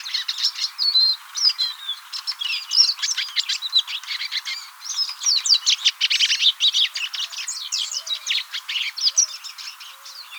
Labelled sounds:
Lesser Goldfinch (Spinus psaltria)
- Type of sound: song
- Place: Hereford, Cochise County, Arizona, United States
- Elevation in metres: 1500
- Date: 2020-01-24 16:30